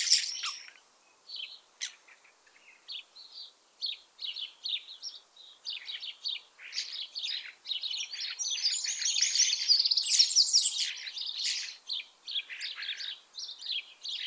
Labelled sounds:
Common Starling (Sturnus vulgaris)
- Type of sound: song